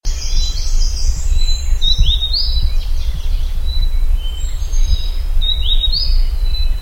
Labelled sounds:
Grey-headed Canary-flycatcher (Culicicapa ceylonensis)
- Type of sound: call
- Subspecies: calochrysea
- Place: Hunan province, Ba Da Gong Shan, China
- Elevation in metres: 1500
- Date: 2010-06-04